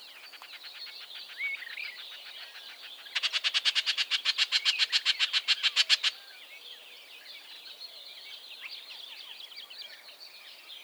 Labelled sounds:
Bullock's Oriole (Icterus bullockii)